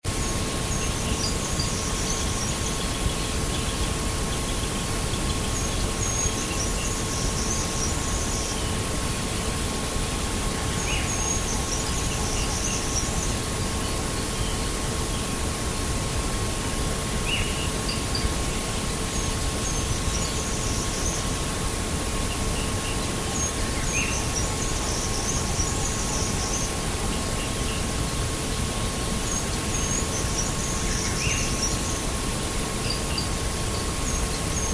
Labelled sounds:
Loveridge's Sunbird (Cinnyris loveridgei)
- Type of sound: song
- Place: Kimhandu Hill, Uluguru South F.R, Morogoro Region, Tanzania
- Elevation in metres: 1920
- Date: 1993-11-10 06:04